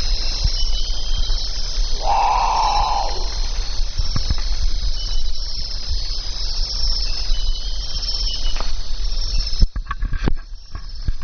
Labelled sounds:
Great Potoo (Nyctibius grandis)
- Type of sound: song